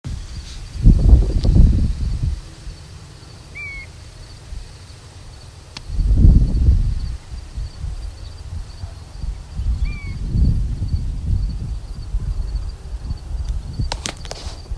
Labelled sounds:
Willet (Tringa semipalmata)
- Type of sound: call
- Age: adult
- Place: Merkel, Taylor County, Texas, United States
- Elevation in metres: 550
- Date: 2021-09-18 18:00
- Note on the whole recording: Amplified. Combined two recordings taken of the bird within a few minutes. Changed from mp4 to mp3 Creek beside the Merkel WWTP was flowing and shorebirds gathered there